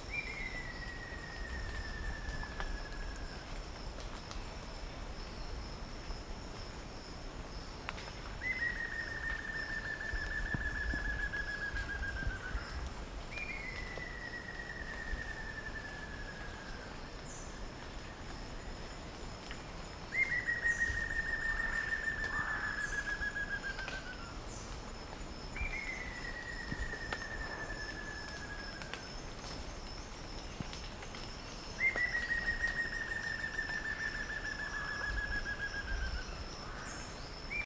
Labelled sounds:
Brown-headed Paradise Kingfisher (Tanysiptera danae)
- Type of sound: song